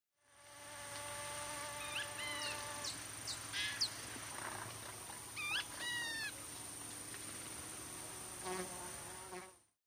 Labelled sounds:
Scaly-breasted Woodpecker (Celeus grammicus)